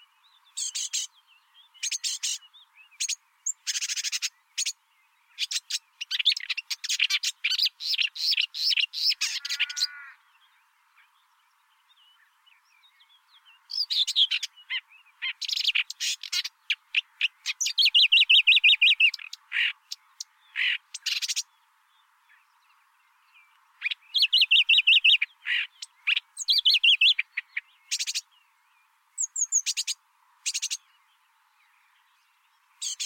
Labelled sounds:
Marsh Warbler (Acrocephalus palustris)
- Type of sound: song